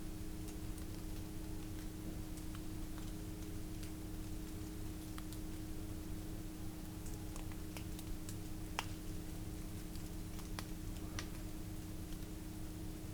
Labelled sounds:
Tawny Owl (Strix aluco)
- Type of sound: call